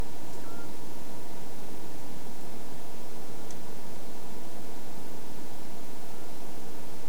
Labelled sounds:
Eurasian Scops Owl (Otus scops)
- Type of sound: song
- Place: Beaumont-lès-Valence, Drôme, Auvergne-Rhône-Alpes, France
- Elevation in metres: 150
- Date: 2020-04-14 00:51